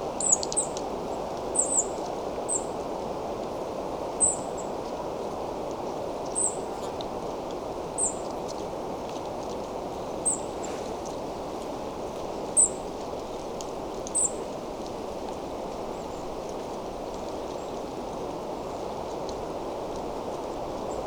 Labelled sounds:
Goldcrest (Regulus regulus)
- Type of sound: call